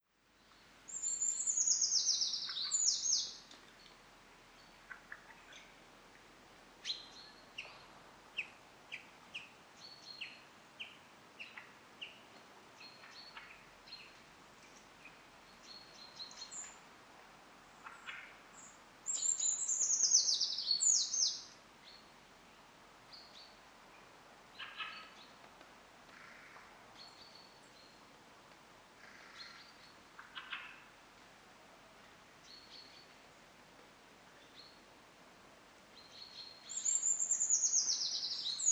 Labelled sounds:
Eurasian Treecreeper (Certhia familiaris)
- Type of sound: call
- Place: Stor-Bränntjärnmyran, Vindeln Municipality, Västerbottens län, Sweden
- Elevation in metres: 220
- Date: 2021-09-20 07:00